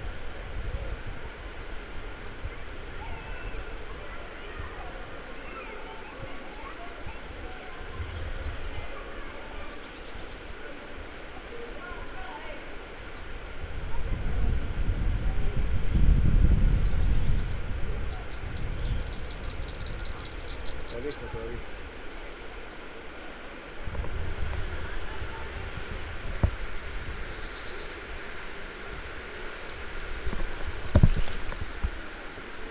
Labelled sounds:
Greater Yellow Finch (Sicalis auriventris)
- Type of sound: song